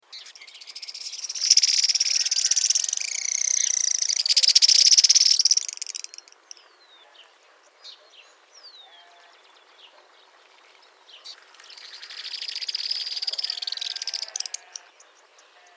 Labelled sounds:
Necklaced Spinetail (Synallaxis stictothorax)
- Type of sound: song
- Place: Chao, Trujillo, Peru
- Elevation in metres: 20
- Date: 2010-01-11 17:45